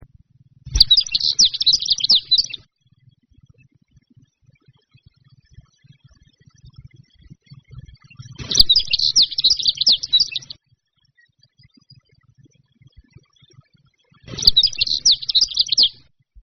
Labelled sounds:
Bell's Sparrow (Artemisiospiza belli)
- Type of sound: song
- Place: Contra Costa County, CA, United States
- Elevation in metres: 200
- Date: 1976-05-15 07:30
- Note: Mount Diablo State Park